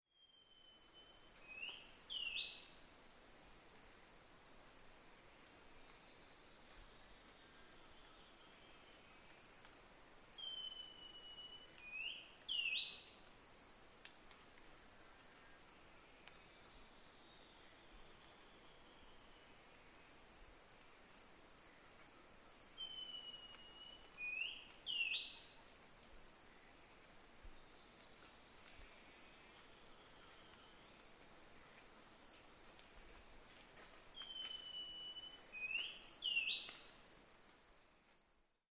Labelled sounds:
Brown-winged Schiffornis (Schiffornis turdina)
- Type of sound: song
- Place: Brazil Borba, Amazonas, Brazil
- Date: 2009-07-19